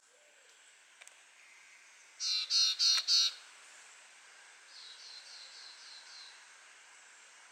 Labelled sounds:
Providencia Vireo (Vireo approximans)
- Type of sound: call
- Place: San Andrés, Providencia, Archipelago of San Andres Providencia and Santa Catalina, Colombia
- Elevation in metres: 60
- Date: 2014-06-30 06:59